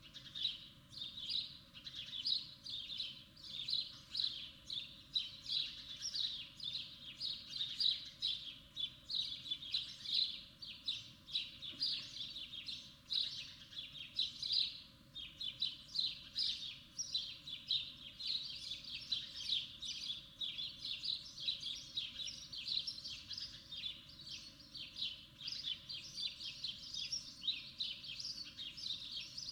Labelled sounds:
House Sparrow (Passer domesticus)